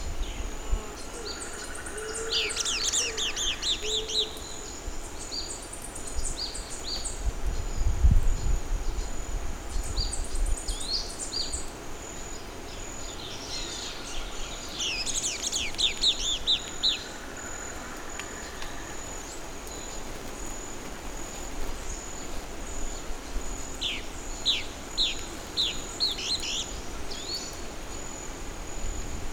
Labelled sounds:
Three-striped Flycatcher (Conopias trivirgatus)
- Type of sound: call, song
- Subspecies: berlepschi
- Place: Caracaraí, Roraima, Brazil
- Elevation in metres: 80
- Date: 2018-01-27 06:30